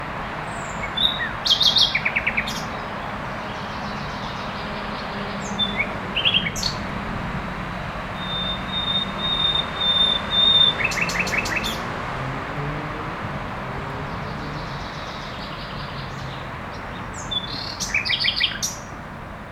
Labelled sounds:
Common Nightingale (Luscinia megarhynchos)
- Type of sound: song
- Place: Berlin, Berlin, Germany
- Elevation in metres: 40
- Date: 2018-06-08 08:30